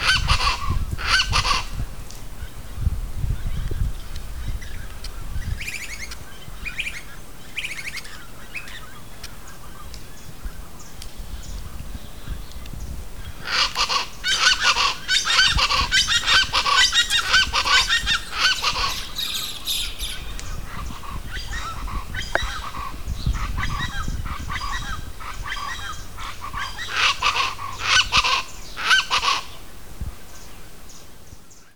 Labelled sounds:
Plain Chachalaca (Ortalis vetula)
- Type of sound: song